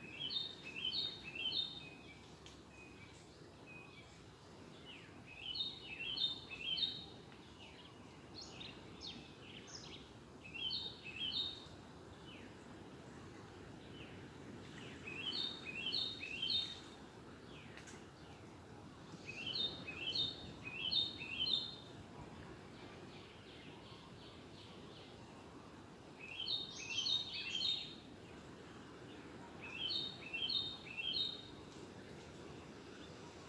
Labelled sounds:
Broad-billed Flycatcher (Myiagra ruficollis)